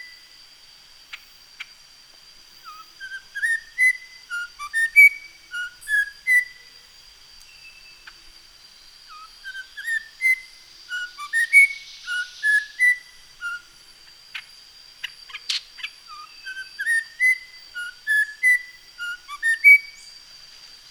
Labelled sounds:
Sooty Ant Tanager (Habia gutturalis)